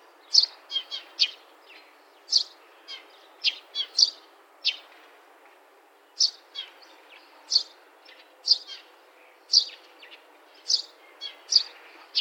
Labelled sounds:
Eurasian Tree Sparrow (Passer montanus)